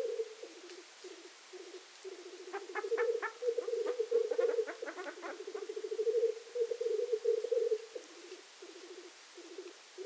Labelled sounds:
Black Grouse (Lyrurus tetrix)